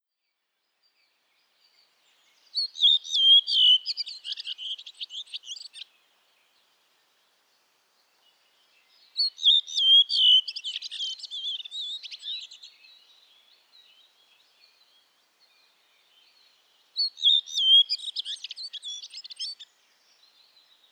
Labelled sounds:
Redwing (Turdus iliacus)
- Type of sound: song
- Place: Mustanina, Narva-Jõesuu City, Ida-Viru maakond, Estonia
- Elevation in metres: 50
- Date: 2021-05-25 10:00